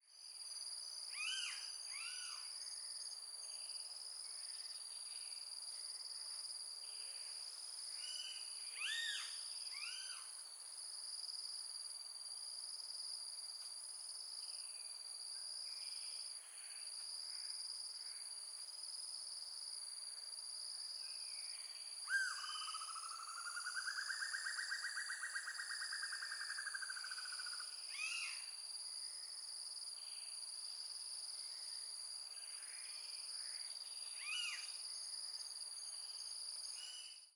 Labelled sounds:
Banded Broadbill (Eurylaimus javanicus)
- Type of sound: call, song
- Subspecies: pallidus
- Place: Taman Botani Shah Alam, Selangor, Malaysia
- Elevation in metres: 50
- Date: 2022-12-28 09:00